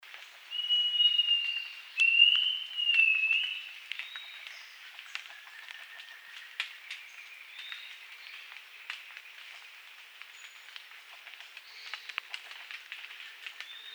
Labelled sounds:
Brown-winged Schiffornis (Schiffornis turdina)
- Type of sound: song
- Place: União Biological Reserve, Casimiro de Abreu / Rio das Ostras, Rio de Janeiro, Brazil
- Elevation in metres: 50
- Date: 2015-04-24 07:36